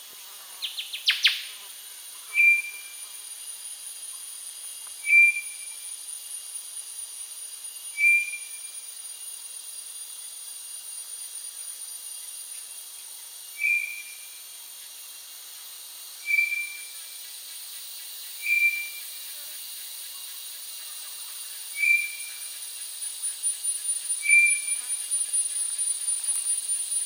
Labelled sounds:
Maroon-breasted Philentoma (Philentoma velata)
- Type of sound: call
- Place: Danum Valley Field Centre, Sabah, Malaysia
- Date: 2019-09-29 11:00